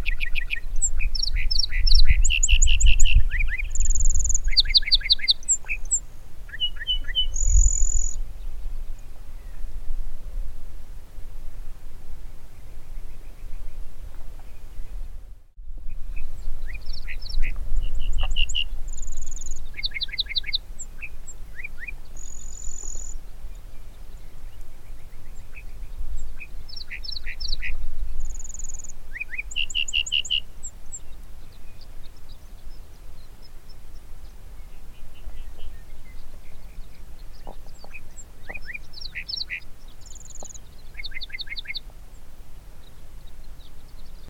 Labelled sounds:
Lark Bunting (Calamospiza melanocorys)
- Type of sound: song